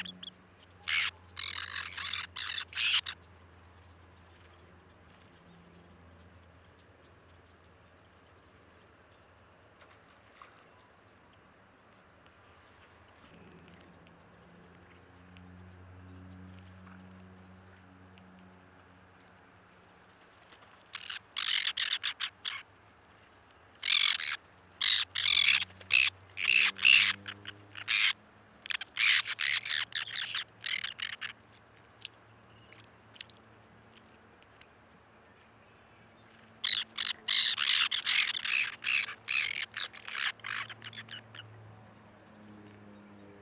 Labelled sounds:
Black Tern (Chlidonias niger)
- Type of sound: call